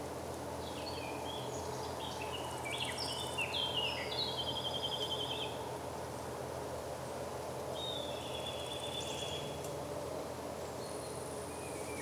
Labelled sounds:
Black Kite (Milvus migrans)
- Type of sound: call